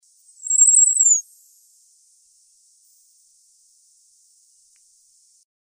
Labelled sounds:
Great Inca Finch (Incaspiza pulchra)
- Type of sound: song
- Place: Huaylas, Ancash Region, Peru
- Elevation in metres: 2800
- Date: 2011-01-12